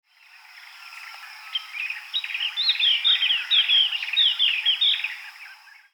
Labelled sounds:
Northern Yellow White-eye (Zosterops senegalensis)
- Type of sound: song
- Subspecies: jacksoni
- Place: Maasai Education Centre, Narok County, Kenya
- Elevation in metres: 1850
- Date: 2017-03-24 06:40